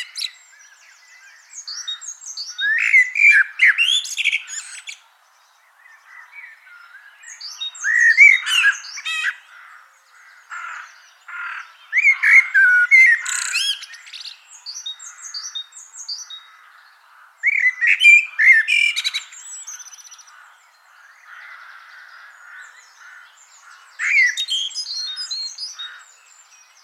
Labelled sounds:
Common Blackbird (Turdus merula)
- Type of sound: song